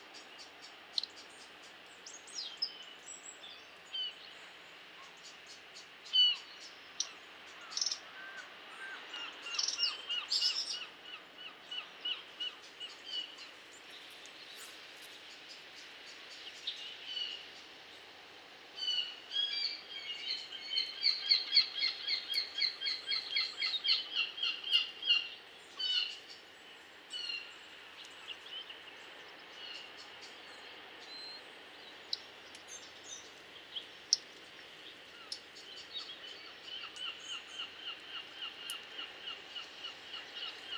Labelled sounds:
Red-breasted Flycatcher (Ficedula parva)
- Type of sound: call